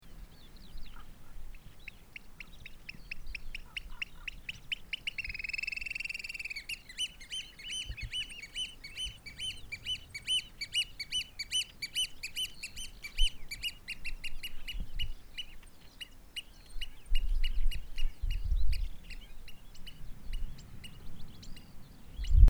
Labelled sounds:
Eurasian Oystercatcher (Haematopus ostralegus)
- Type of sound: call
- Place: Road End (near Virkie), Shetland Islands, Scotland, United Kingdom
- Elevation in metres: 0
- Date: 2020-04-23 06:30
- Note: Display calls from pair in cropped paddock